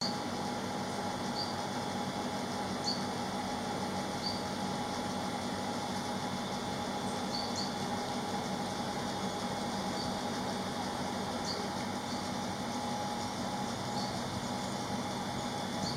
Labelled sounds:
Forest Wagtail (Dendronanthus indicus)
- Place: North Goa (near Usgao-Ganjem VP), Goa, India
- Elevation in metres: 220
- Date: 2022-03-19 09:00